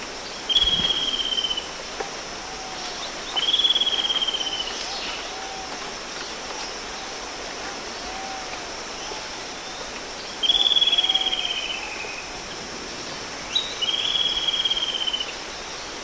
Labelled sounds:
Cinnamon-banded Kingfisher (Todiramphus australasia)
- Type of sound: song
- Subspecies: odites
- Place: Yamdena, West Maluku Tenggara, Maluku, Indonesia
- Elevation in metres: 90
- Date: 2014-10-22 09:00